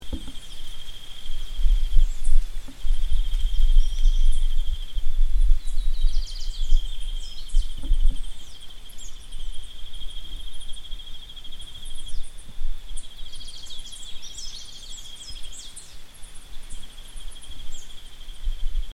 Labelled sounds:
Blue-necked Tanager (Stilpnia cyanicollis)
- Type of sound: song
- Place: Ebéjico, Antioquia, Colombia
- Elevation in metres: 1100
- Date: 2017-06-30 09:00
- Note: Not sure but maybe different individual as XC454478